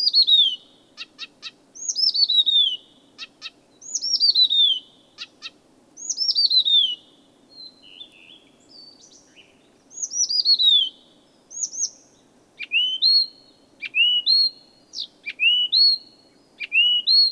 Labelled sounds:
Blyth's Reed Warbler (Acrocephalus dumetorum)